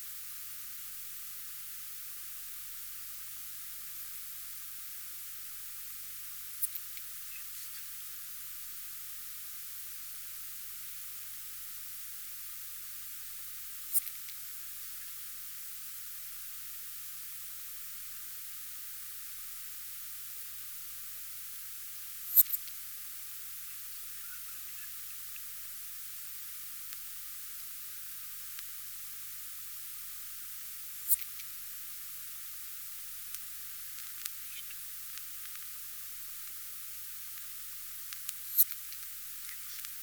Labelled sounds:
Poecilimon affinis
- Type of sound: calling song